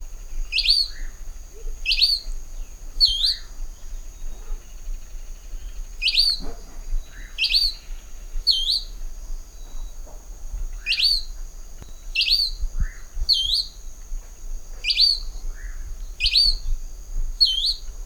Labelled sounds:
Amazonian Scrub Flycatcher (Sublegatus obscurior)
- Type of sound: dawn song
- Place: Zancudococha, Orellana, Ecuador
- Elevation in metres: 200
- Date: 2013-06-27 06:00